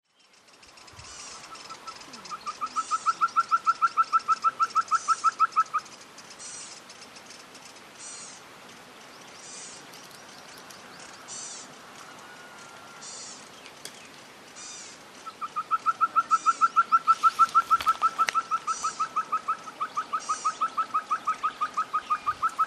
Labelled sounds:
Pacific Pygmy Owl (Glaucidium peruanum)
- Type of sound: song
- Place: Zapotillo, Loja (5 km N of the town), Ecuador
- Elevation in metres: 320
- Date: 2015-12-04 06:00